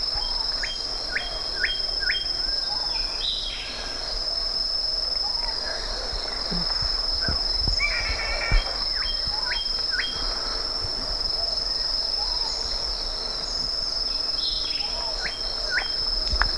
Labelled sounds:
Rusty-breasted Whistler (Pachycephala fulvotincta)
- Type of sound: Song
- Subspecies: fulvotincta
- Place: Flores, Raren, Indonesia
- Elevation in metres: 450
- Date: 1997-08-09